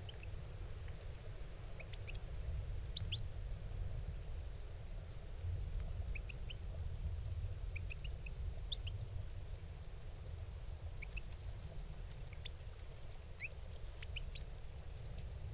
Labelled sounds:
European Goldfinch (Carduelis carduelis)